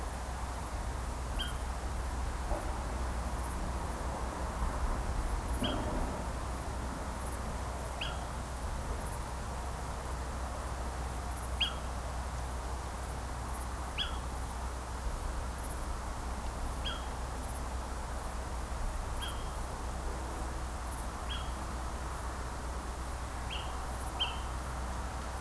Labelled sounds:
Little Owl (Athene noctua)
- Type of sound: call
- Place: Aichtal nocmig, Stuttgart, Baden-Württemberg, Germany
- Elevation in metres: 380
- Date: 2023-08-07 21:00